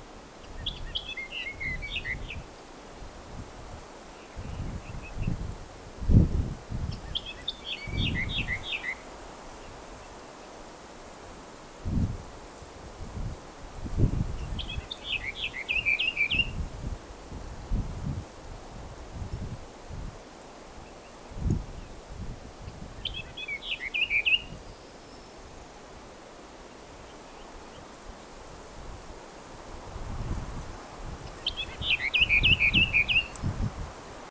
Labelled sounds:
Western Orphean Warbler (Curruca hortensis)
- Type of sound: song